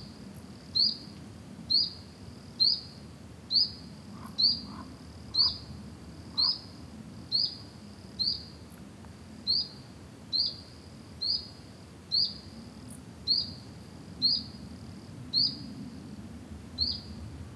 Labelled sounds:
Common Chiffchaff (Phylloscopus collybita)